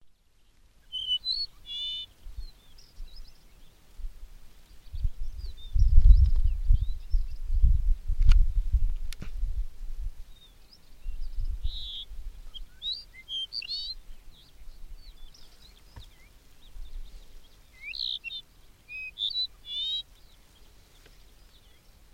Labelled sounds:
Dupont's Lark (Chersophilus duponti)
- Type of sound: call
- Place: Tudela (near Ablitas), Navarra, Navarra, Spain
- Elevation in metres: 380
- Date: 2016-04-17 9:10